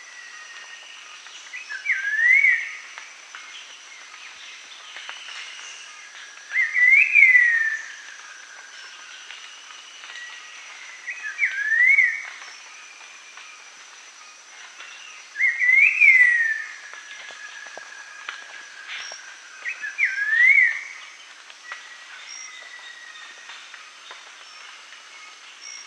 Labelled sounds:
Slate-colored Grosbeak (Saltator grossus)
- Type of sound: song